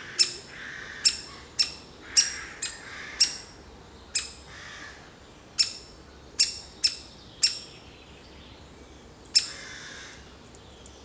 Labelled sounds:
Great Spotted Woodpecker (Dendrocopos major)